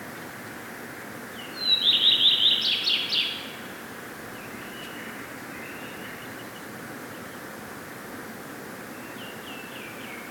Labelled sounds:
Common Redstart (Phoenicurus phoenicurus)
- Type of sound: song